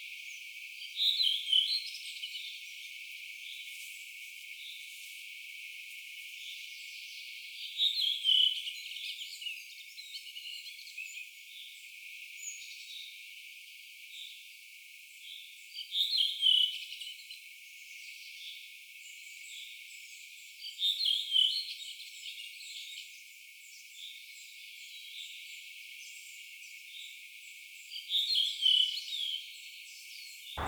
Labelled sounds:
Redwing (Turdus iliacus)
- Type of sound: song